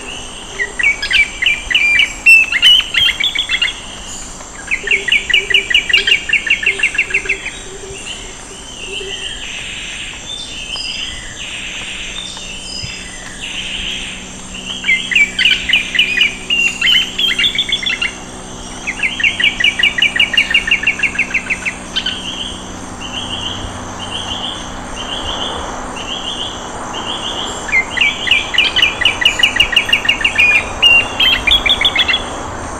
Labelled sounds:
Dusky Antbird (Cercomacroides tyrannina)
- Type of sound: song
- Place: Manacapuru, Amazonas, Brazil
- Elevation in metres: 20
- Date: 2017-01-21 07:30